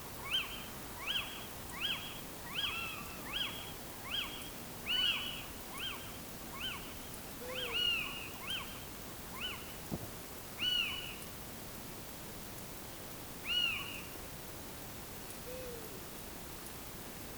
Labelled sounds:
Little Owl (Athene noctua)